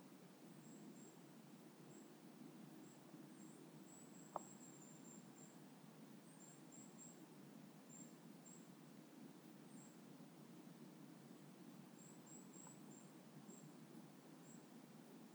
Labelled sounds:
Goldcrest (Regulus regulus)
- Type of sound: call